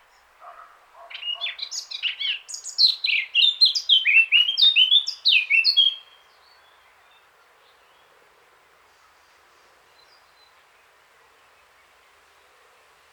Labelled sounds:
Eurasian Blackcap (Sylvia atricapilla)